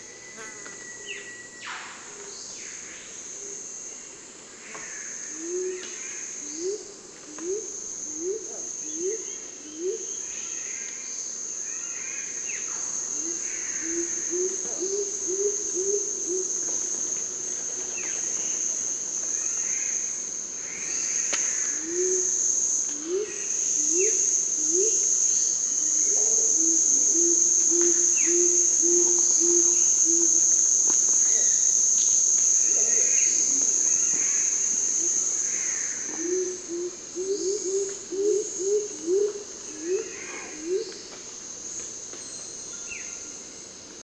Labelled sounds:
Superb Fruit Dove (Ptilinopus superbus)
- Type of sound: song